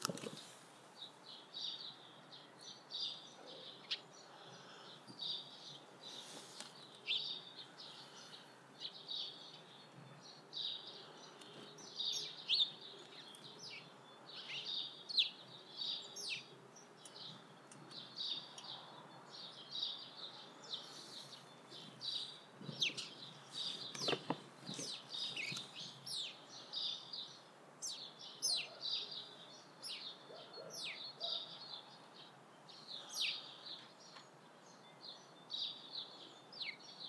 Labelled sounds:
House Sparrow (Passer domesticus)
- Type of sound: call
- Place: Bobingen / Schwettinger -in Bayern, Germany
- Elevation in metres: 516
- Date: 2022-02-04